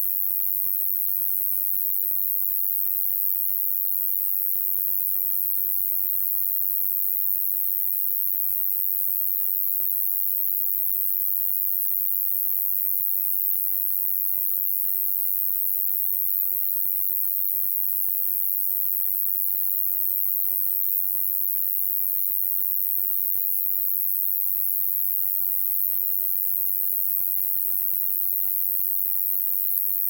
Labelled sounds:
Large Conehead (Ruspolia nitidula)
- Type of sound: calling song